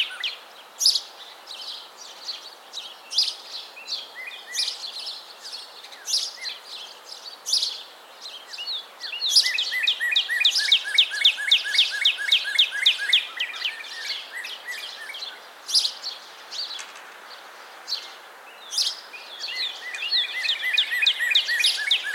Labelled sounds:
Northern Cardinal (Cardinalis cardinalis)
- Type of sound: song